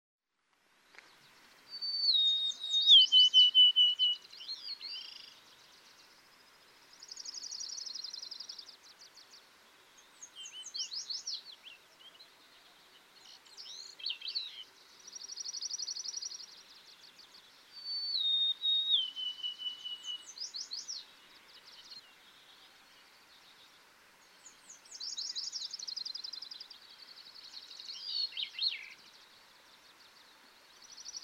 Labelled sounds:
Golden-crowned Sparrow (Zonotrichia atricapilla)
- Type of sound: song
- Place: Teller road, Nome, Alaska, United States
- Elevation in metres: 10
- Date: 2016-06-01 07:00